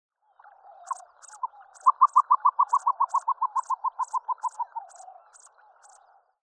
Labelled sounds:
Black Coucal (Centropus grillii)
- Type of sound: call
- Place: Pian Upe National Park, Uganda
- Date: 2022-06-14 07:00